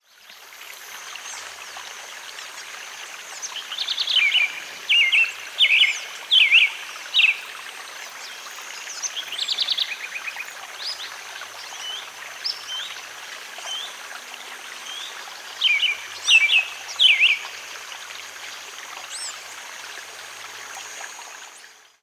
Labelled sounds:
Black-billed Thrush (Turdus ignobilis)
- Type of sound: song
- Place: Arutam community, Ecuador
- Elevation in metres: 950
- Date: 2015-02-11 13:30
- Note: Sennheiser ME66 + K6 + FEL 3.5 MX + Sony PCM-M10; Low Cut filter (1500 Hz, 6dB) and fade in/out with Audacity